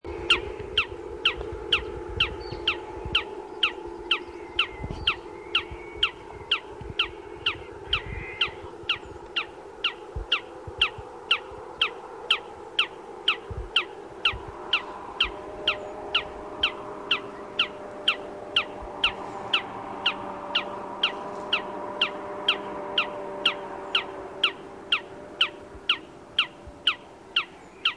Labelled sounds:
Ampay Tapaculo (Scytalopus whitneyi)
- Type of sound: song
- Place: Near pass along main road, above Abanacay, Peru
- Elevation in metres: 3575
- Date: 2007-07-15 9:30